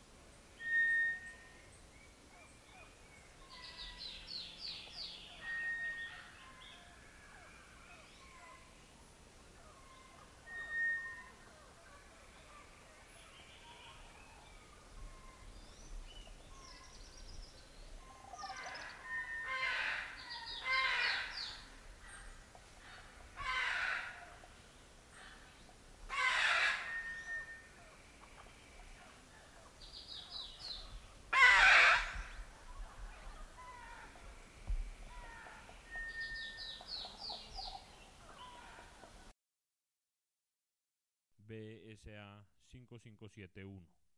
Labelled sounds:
Cinereous Tinamou (Crypturellus cinereus)
- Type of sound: song